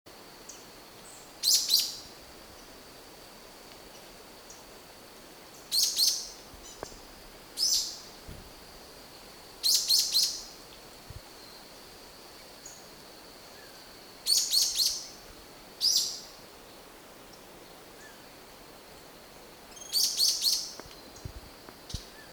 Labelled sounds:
Black-billed Scythebill (Campylorhamphus falcularius)
- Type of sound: call
- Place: Parque Nacional do Itatiaia, Brazil
- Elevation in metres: 1400
- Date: 2013-03-20 09:00